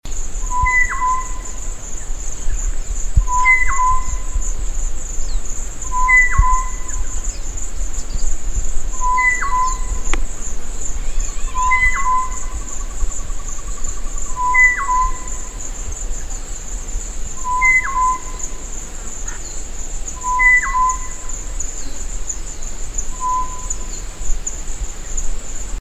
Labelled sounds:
East Coast Boubou (Laniarius sublacteus)
- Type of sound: call, duet
- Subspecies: sublacteus
- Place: Arabuko-Sokoke Forest, Kenya
- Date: 2010-06-28
- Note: This subspecies is often split as Zanzibar Boubou